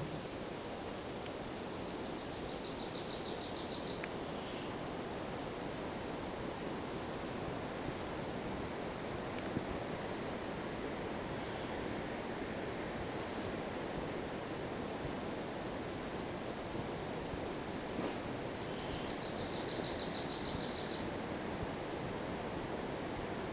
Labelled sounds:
Arctic Warbler (Phylloscopus borealis)
- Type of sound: song